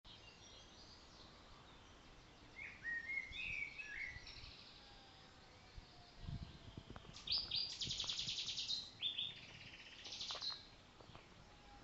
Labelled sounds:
Cetti's Warbler (Cettia cetti)
- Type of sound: song
- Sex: male
- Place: Great Britain (near Lancaster), Lancashire, England, United Kingdom
- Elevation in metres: 20
- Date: 2021-05-29 11:00
- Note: Unusual song variant from a bird known locally as Mr Atkins, almost living up to its Italian name ("river Nightingale). Recorded with phone, so not the clearest